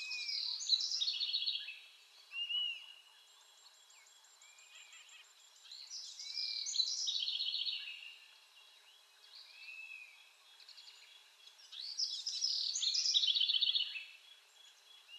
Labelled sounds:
House Wren (Troglodytes aedon)
- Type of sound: song